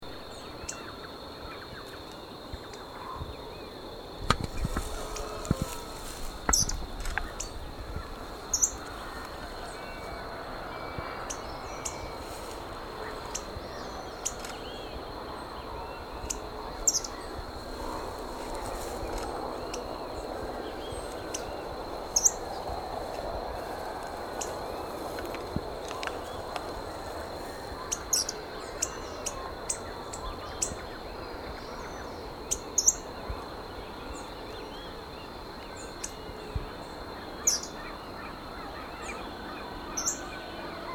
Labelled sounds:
Cinereous Tyrant (Knipolegus striaticeps)
- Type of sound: song
- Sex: female
- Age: adult
- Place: Foz do Iguaçu, Foz do Iguaçu, Paraná, Brazil
- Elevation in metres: 200
- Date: 2020-07-28 07:25